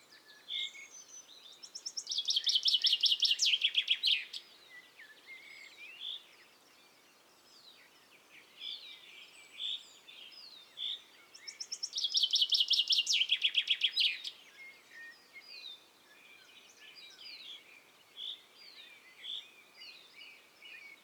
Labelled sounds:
Common Chaffinch (Fringilla coelebs)
- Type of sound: song